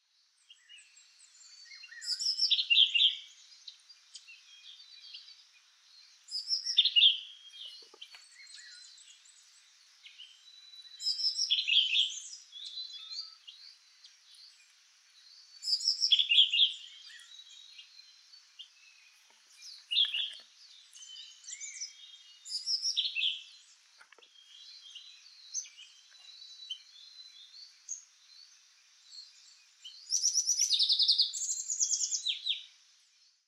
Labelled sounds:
Yellow-cheeked Tit (Machlolophus spilonotus)
- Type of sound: call
- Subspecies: rex
- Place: Yot Nam Mo-Tor Sip, forest east of Ban Namngart, Xiangkhouang, Laos
- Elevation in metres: 1700
- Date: 2023-02-13 11:15